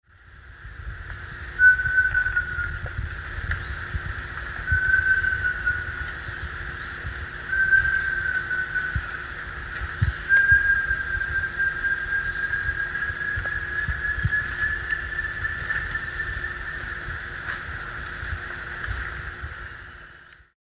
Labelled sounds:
Brown Tinamou (Crypturellus obsoletus)
- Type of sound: song
- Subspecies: castaneus
- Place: Ecuador Napo: 'Gareno (Guaponi) Lodge', Ecuador
- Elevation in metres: 370
- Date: 2009-02-25 06:20